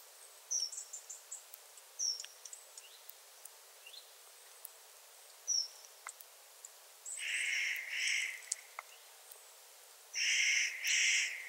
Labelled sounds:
Spotted Nutcracker (Nucifraga caryocatactes)
- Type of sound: call